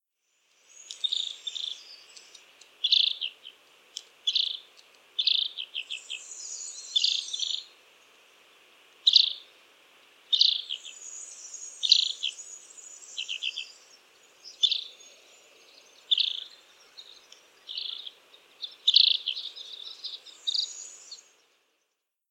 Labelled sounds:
Alpine Accentor (Prunella collaris)
- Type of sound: flight call
- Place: Priorat (near Siurana), Tarragona, Catalunya, Spain
- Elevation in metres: 750
- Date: 2020-01-12 10:00